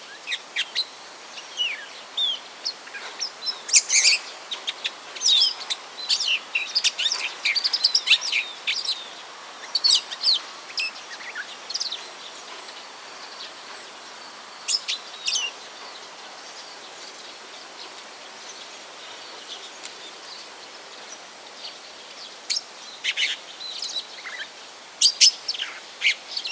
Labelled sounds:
Burmese Shrike (Lanius collurioides)